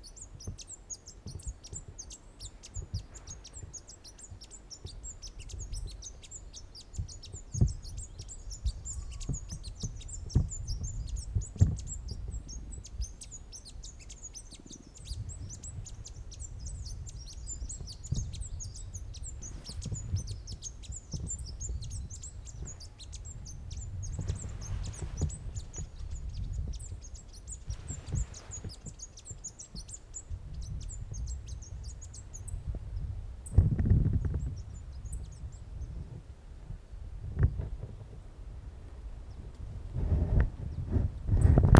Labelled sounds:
Plushcap (Catamblyrhynchus diadema)
- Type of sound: song